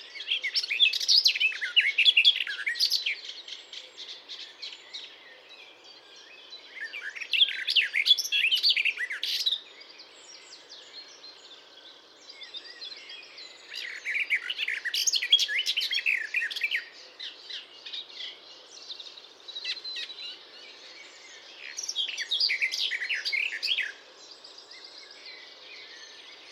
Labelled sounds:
Garden Warbler (Sylvia borin)
- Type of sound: song